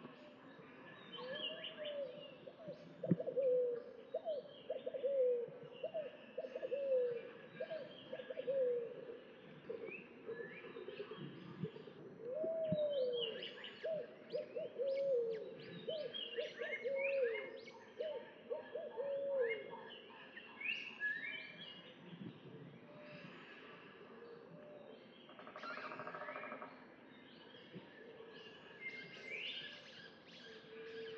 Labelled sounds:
Red-billed Pigeon (Patagioenas flavirostris)
- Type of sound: song